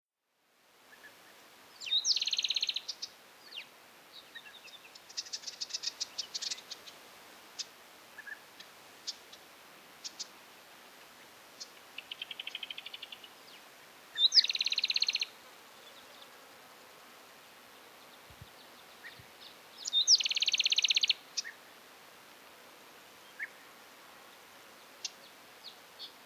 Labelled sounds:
Dusky Sunbird (Cinnyris fuscus)
- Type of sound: call, song
- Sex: male
- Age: adult
- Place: Near Niekerkshoop, Siyathemba Local Municipality, Pixley ka Seme District Municipality, Northern Cape, South Africa
- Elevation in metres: 1200
- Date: 1991-10-11 09:30
- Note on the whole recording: Bird perched, singing and calling from top of small thorn tree, in arid savanna. Original analogue recording digitized. Minimal high pass filtering applied; normalized to -6dB